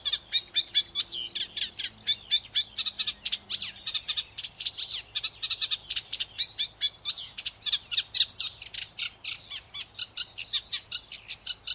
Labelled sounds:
Eurasian Reed Warbler (Acrocephalus scirpaceus)
- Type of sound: song